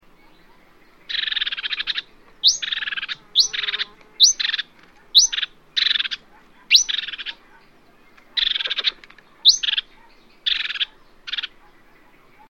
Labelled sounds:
African Blue Tit (Cyanistes teneriffae)
- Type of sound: alarm call
- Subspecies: teneriffae
- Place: Anaga (near San Cristóbal de La Laguna), Santa Cruz de Tenerife, Canarias, Spain
- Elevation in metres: 480
- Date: 1991-05-21 10:00